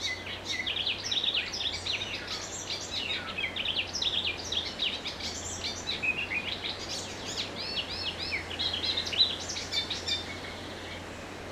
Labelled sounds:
Icterine Warbler (Hippolais icterina)